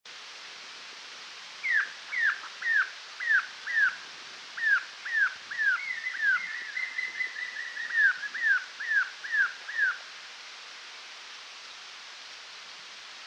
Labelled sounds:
Glossy Antshrike (Sakesphorus luctuosus)
- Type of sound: call
- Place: Rio Araguaia, Parque Estadual do Cantão, Pium, Tocantins, Brazil
- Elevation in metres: 170
- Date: 2000-01-25 6:27
- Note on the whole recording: DCB 305-3e